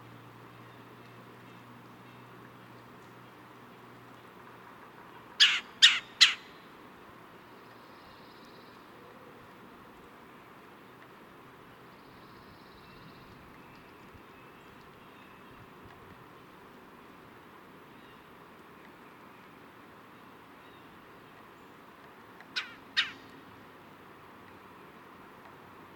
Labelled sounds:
Red-bellied Woodpecker (Melanerpes carolinus)
- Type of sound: call